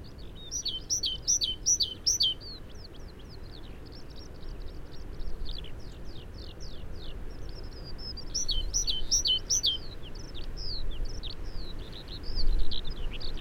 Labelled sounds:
Great Tit (Parus major)